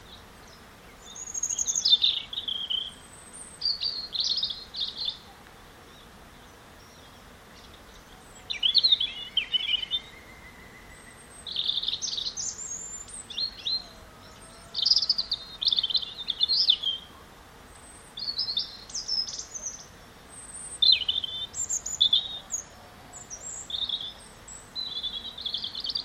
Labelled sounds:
European Robin (Erithacus rubecula)
- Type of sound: song
- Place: Cidadelha de Aguiar, Vila Pouca de Aguiar, Vila Real, Portugal
- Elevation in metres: 650
- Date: 2017-03-19 10:00